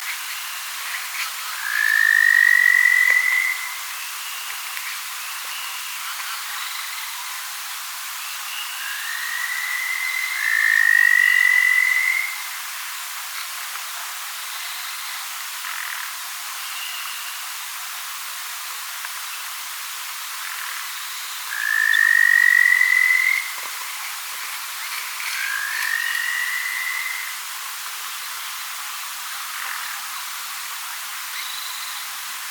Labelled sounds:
Spotted Honeyguide (Indicator maculatus)
- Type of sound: call, song
- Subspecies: maculatus
- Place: Bouna, Savanes, Ivory Coast
- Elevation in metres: 200
- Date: 2018-01-26 07:30